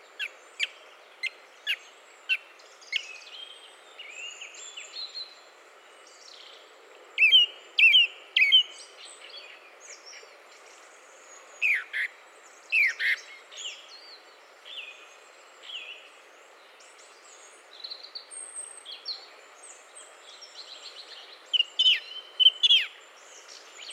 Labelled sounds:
Song Thrush (Turdus philomelos)
- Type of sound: song